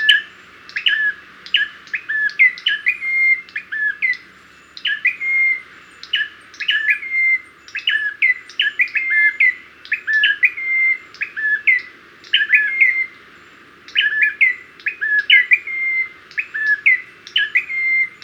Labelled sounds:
Rufous-tailed Tailorbird (Orthotomus sericeus)
- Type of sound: song